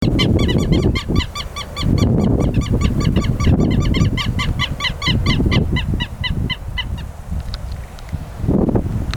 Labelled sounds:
Southern Lapwing (Vanellus chilensis)
- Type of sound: alarm call
- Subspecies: cayennensis
- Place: Buena Vista, Choluteca, Honduras
- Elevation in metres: 10
- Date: 2017-09-05 04:30